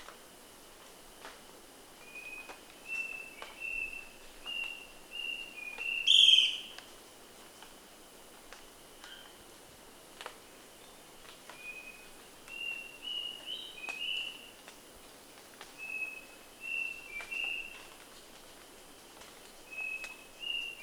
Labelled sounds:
Brush Cuckoo (Cacomantis variolosus)
- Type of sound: song